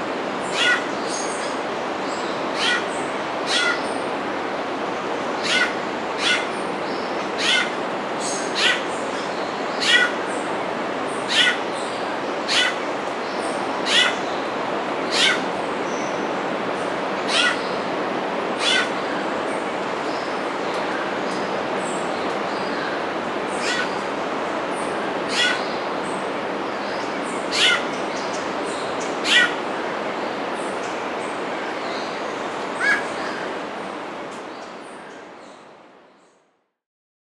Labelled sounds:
White-necked Thrush (Turdus albicollis)
- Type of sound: call